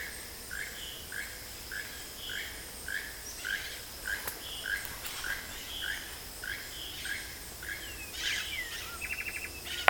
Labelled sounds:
Keel-billed Toucan (Ramphastos sulfuratus)
- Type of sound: call
- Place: Rancho Naturalista, Costa Rica
- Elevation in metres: 1000
- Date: 2018-03-08 10:30